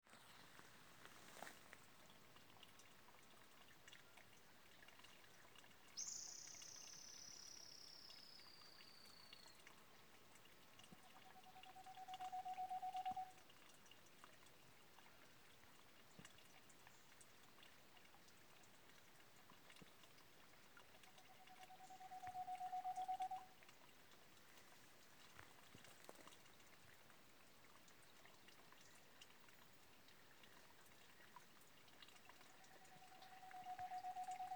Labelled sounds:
Moustached Antpitta (Grallaria alleni)
- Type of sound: song
- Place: Bellavista Cloud Forest Reserve, Ecuador
- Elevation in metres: 2200
- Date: 2019-01-17 17:03